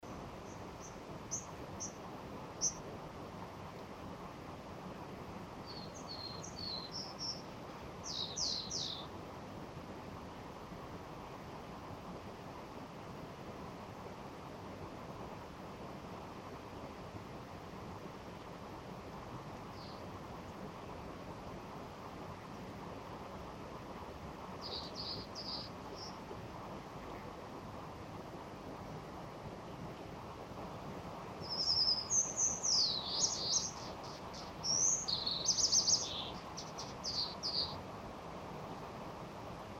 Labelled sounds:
Brown Dipper (Cinclus pallasii)
- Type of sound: call, song
- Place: Chaafi, Nainital, Uttarakhand, India
- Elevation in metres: 1300
- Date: 2017-11-25 08:25